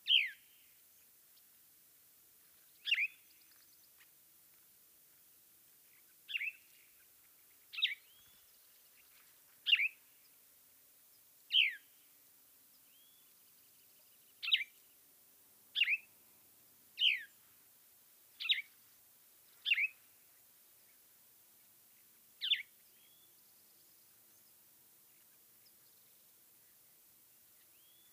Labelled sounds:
Grey Vireo (Vireo vicinior)
- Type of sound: song